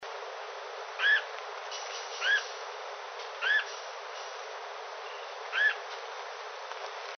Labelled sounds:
White-crowned Manakin (Pseudopipra pipra)
- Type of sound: call
- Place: Pava Negra Nature Reserve - Florencia, Caquetá., Colombia
- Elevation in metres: 1400
- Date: 2021-04-18 09:00